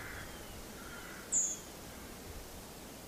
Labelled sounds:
Redwing (Turdus iliacus)
- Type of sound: nocturnal flight call
- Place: Pléhédel, Côtes-d'Armor, Bretagne, France
- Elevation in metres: 90
- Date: 2021-04-23 00:30